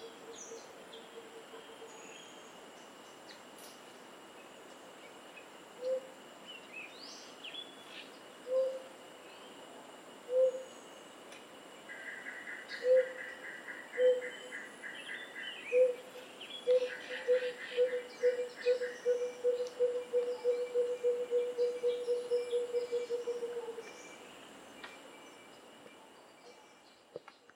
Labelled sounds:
Blue-headed Wood Dove (Turtur brehmeri)
- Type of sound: song